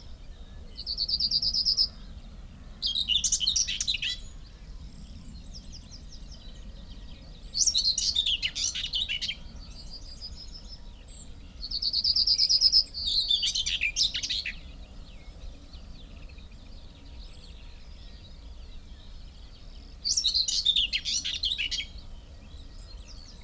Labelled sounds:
Common Whitethroat (Curruca communis)
- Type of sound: song